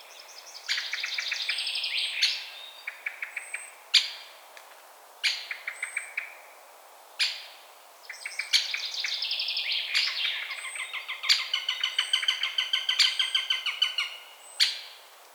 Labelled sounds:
Eurasian Sparrowhawk (Accipiter nisus)
- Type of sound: alarm call